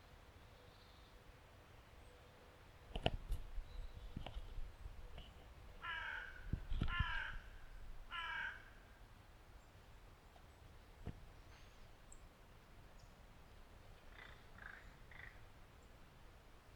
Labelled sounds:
Carrion Crow (Corvus corone)
- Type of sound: call